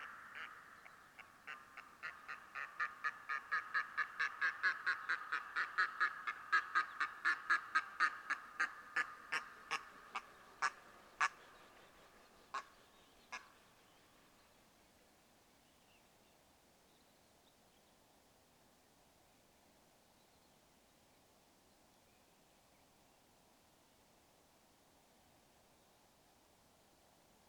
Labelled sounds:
Red-throated Loon (Gavia stellata)
- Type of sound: flight call